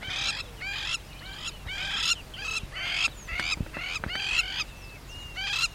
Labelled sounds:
Crowned Lapwing (Vanellus coronatus)
- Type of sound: call
- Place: Makhado, Far North, Limpopo, South Africa
- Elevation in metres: 950
- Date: 2013-12-16 10:00